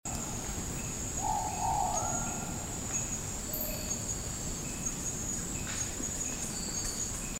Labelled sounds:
Ochre-bellied Boobook (Ninox ochracea)
- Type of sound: song
- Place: Tangkoko Nature Reserve, Sulawesi, Indonesia
- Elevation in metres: 650
- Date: 2010-07-15 19:00